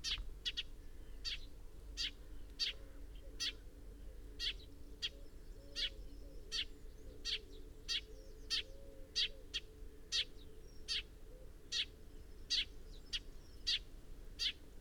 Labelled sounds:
Eurasian Tree Sparrow (Passer montanus)
- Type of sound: call